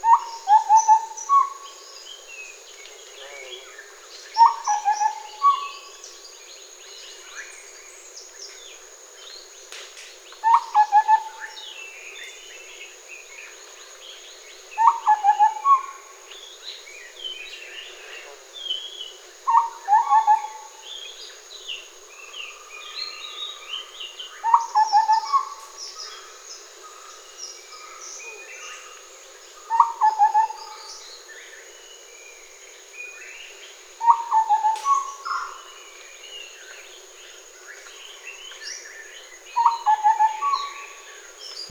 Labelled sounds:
Indian Scimitar Babbler (Pomatorhinus horsfieldii)
- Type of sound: call